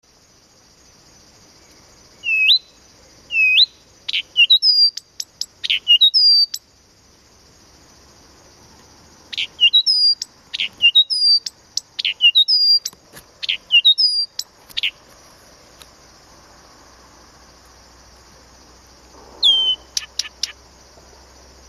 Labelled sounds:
Blyth's Reed Warbler (Acrocephalus dumetorum)